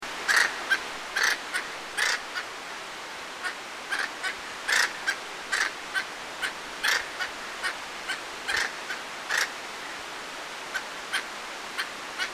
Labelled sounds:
Blue-banded Toucanet (Aulacorhynchus coeruleicinctis)
- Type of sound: contact call
- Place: Rocotal, Cusco, Peru
- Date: 2009-07-30 16:00
- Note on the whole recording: contact call between 2 ind., after playback